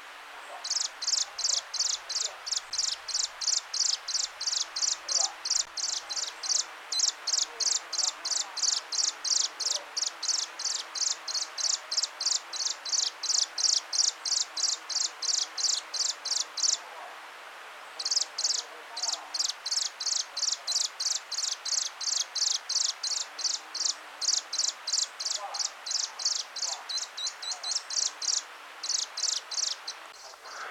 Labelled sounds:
White-browed Fulvetta (Fulvetta vinipectus)
- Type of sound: alarm call
- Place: Gaoligongshan National Nature Reserve, China
- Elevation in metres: 1800
- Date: 2002-06-26 12:05
- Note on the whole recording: Presumably these are alarm calls. Appears to be first recording of this species for China on XC